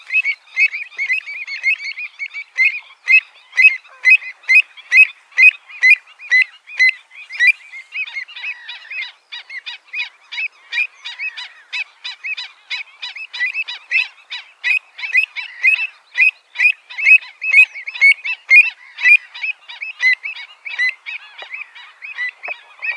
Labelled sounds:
Pied Avocet (Recurvirostra avosetta)
- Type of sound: alarm call
- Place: Lansargues, Hérault, Occitanie, France
- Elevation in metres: 0
- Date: 2017-06-11 06:30